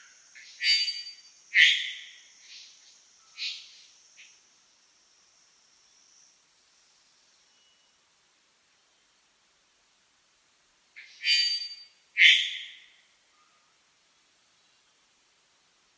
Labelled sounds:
Three-wattled Bellbird (Procnias tricarunculatus)
- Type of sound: song